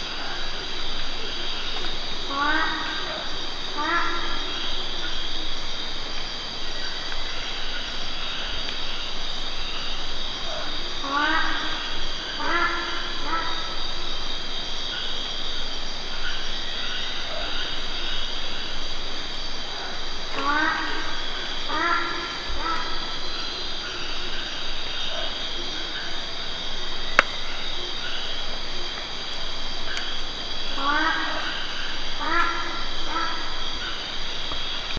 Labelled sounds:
Collared Brushturkey (Talegalla jobiensis)
- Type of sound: song